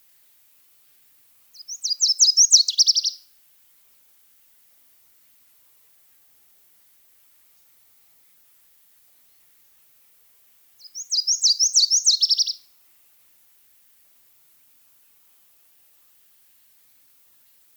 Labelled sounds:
Nashville Warbler (Leiothlypis ruficapilla)
- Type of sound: song